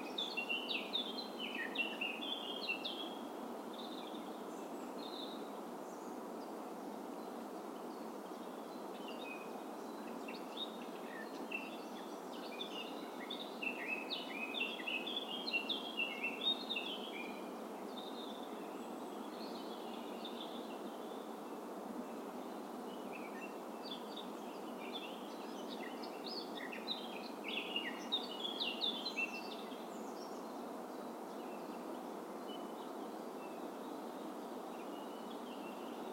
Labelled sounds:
Eurasian Blackcap (Sylvia atricapilla)
- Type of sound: song